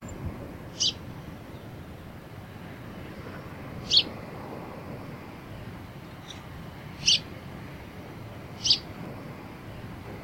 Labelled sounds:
Black-crowned Sparrow-Lark (Eremopterix nigriceps)
- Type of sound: call
- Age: juvenile
- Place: Praia, Praia, Cape Verde
- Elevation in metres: 90
- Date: 2013-03-13 06:00